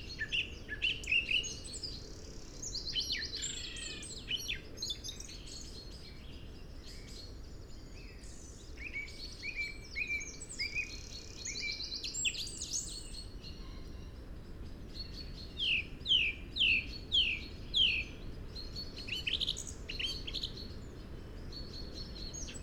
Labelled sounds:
Song Thrush (Turdus philomelos)
- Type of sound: song